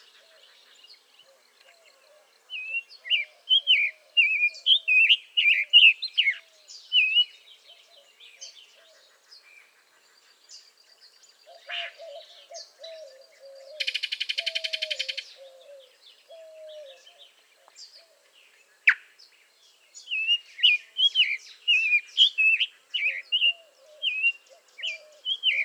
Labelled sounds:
Summer Tanager (Piranga rubra)
- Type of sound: song